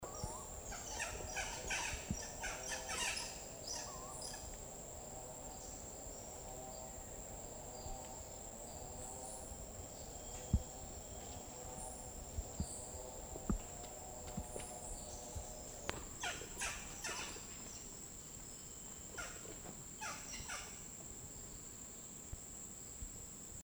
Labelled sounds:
Guayaquil Woodpecker (Campephilus gayaquilensis)
- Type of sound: call
- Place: 17km NW Pedro Vicente Maldonado, Pichincha, Ecuador
- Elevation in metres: 370
- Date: 1997-07-16 09:00
- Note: Three birds (female seen) sitting about 10-15m up on a tree with 1/3m dbh